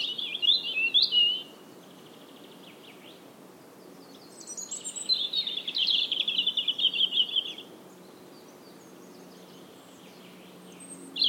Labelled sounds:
European Robin (Erithacus rubecula)
- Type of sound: song